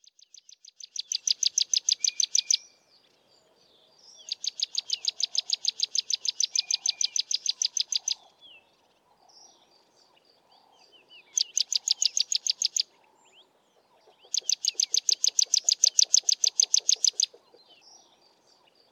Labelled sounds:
Karoo Prinia (Prinia maculosa)
- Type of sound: song
- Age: adult
- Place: Makana Local Municipality (near Glen Ambrose), Western District, Eastern Cape, South Africa
- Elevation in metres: 480
- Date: 2020-12-13 10:30
- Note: Prinia seen and heard calling from dense shrubs in a wooded valley in early summer